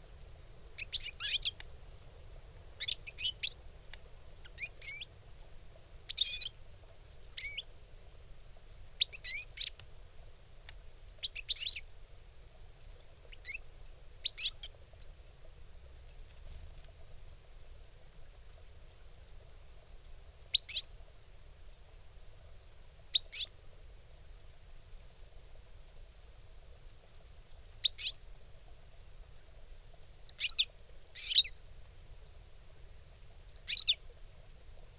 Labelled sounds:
European Goldfinch (Carduelis carduelis)